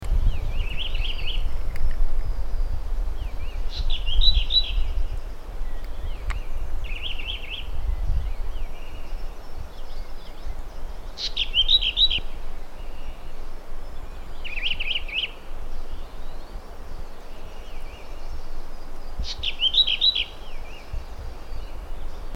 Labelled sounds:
Firethroat (Calliope pectardens)
- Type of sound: call, song, song & calls (male)
- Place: Labahe Nature Reserve, Sichuan, China
- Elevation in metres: 2800
- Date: 2012-06-04 11:10